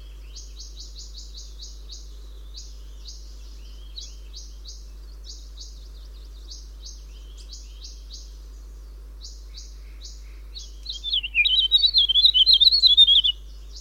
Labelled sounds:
Slaty-backed Flycatcher (Ficedula erithacus)
- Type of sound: song